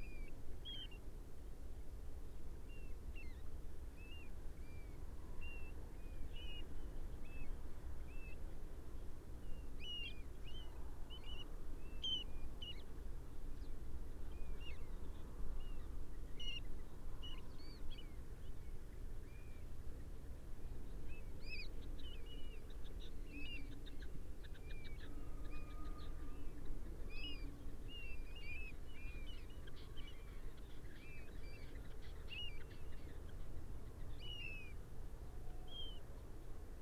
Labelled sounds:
European Golden Plover (Pluvialis apricaria)